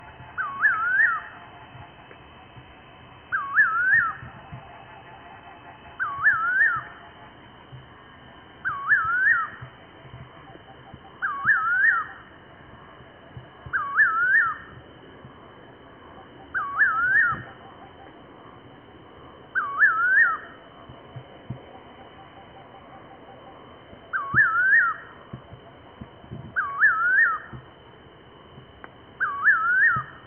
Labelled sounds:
Yucatan Nightjar (Antrostomus badius)
- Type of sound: song
- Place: Sendero de Xocen, Mexico
- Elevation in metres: 30
- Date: 2016-08-12 20:00